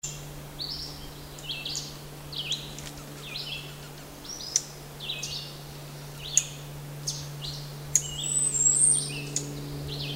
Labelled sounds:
Dark-eyed Junco (Junco hyemalis)
- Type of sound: call
- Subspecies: carolinensis
- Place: Cherohala Skyway, North River Rd, Cherokee National Forest, North Carolina, United States
- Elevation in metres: 1350
- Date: 2011-05-29
- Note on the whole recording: Several birds moving through the understory and briery bushes next to the gravel road